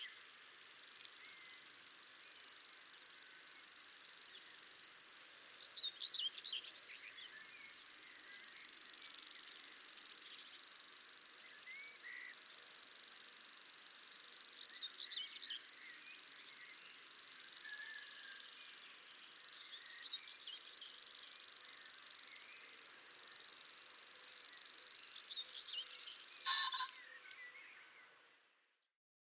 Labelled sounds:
Common Grasshopper Warbler (Locustella naevia)
- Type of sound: song